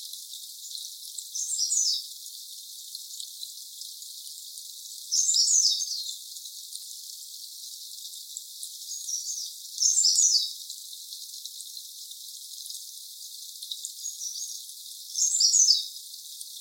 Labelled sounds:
Ashy-throated Warbler (Phylloscopus maculipennis)
- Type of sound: song
- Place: Tambon Ban Luang, Amphoe Chom Thong, Chang Wat Chiang Mai, Thailand
- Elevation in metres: 2600
- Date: 2017-01-24 12:00